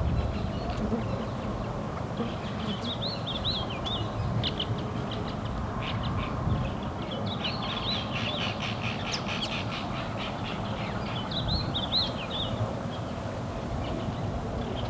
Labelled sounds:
Northern Crombec (Sylvietta brachyura)